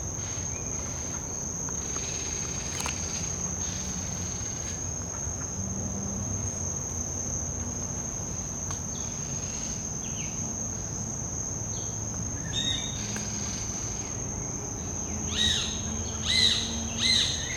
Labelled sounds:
Roadside Hawk (Rupornis magnirostris)
- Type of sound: song